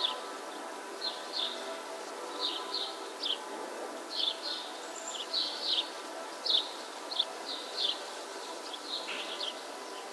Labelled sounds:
House Sparrow (Passer domesticus)